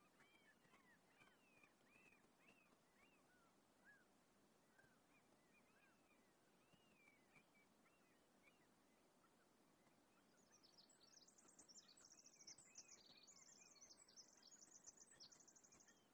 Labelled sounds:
Pacific Wren (Troglodytes pacificus)
- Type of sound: song